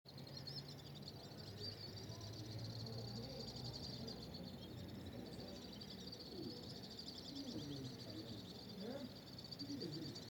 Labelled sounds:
Alpine Swift (Tachymarptis melba)
- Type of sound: flight call
- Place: San Giovanni in Fiore, Provincia di Cosenza, Calabria, Italy
- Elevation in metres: 1000
- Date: 2023-10-23 17:58